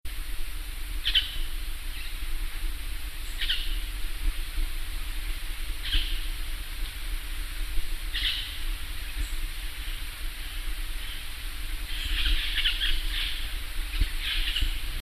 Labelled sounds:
Scaly-headed Parrot (Pionus maximiliani)
- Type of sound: flight call
- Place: Parque Municipal da Lagoa do Peri, Florianópolis, Santa Catarina, Brazil
- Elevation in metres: 30
- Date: 2010-03-11